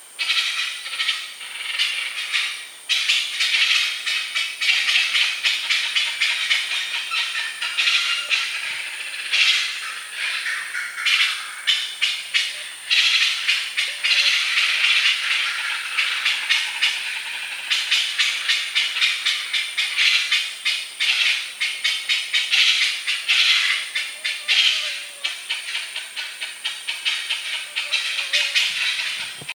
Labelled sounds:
Dark-winged Trumpeter (Psophia viridis)
- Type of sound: call